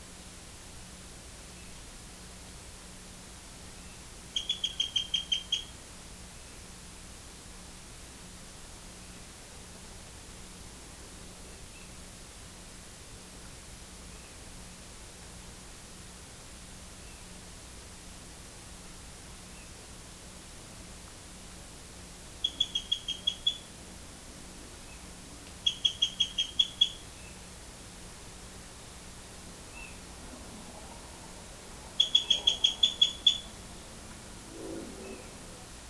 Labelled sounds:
Scale-crested Pygmy Tyrant (Lophotriccus pileatus)
- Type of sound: song